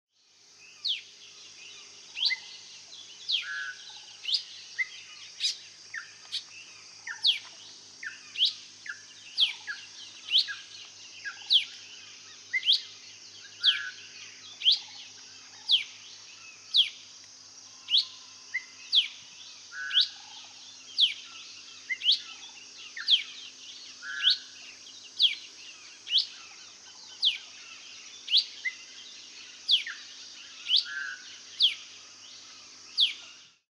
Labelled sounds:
Scarlet-rumped Tanager (Ramphocelus passerinii)
- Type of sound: dawn song
- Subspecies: passerinii
- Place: Two tanks road, Chiriqui Grande, Panama
- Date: 2015-03-05 05:00